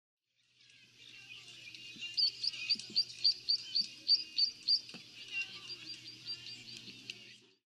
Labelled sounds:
Three-banded Plover (Charadrius tricollaris)
- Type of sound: call
- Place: Eluanata dam, Monduli, Tanzania
- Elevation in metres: 1400
- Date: 2019-11-09 08:00
- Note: Alarm call as singing Masai women were approaching the shore to get water